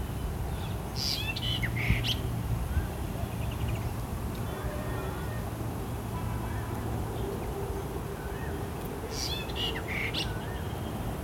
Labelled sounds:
Brahminy Starling (Sturnia pagodarum)
- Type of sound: call
- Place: Thailavaram, Kanchipuram, Tamil Nadu, India
- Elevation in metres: 50
- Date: 2018-05-07 18:00
- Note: A pair was seen near its nesting site, the nest probably with nestlings. Both adults were vocalizing